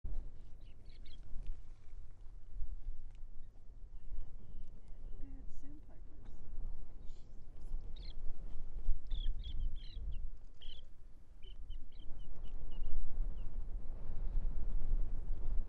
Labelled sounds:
Baird's Sandpiper (Calidris bairdii)
- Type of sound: flight call
- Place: Cerro Tunari, Cochabamba, Bolivia
- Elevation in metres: 3500
- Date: 2016-09-11 15:00
- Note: Group of three birds at a lake at the head of the pass. Altitude?